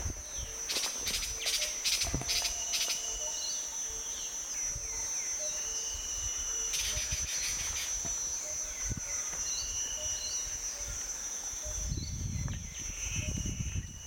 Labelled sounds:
Pink-footed Puffback (Dryoscopus angolensis)
- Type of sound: call
- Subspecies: nandensis
- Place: Kakamega Forest, Kenya
- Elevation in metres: 1600
- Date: 2023-04-12 07:30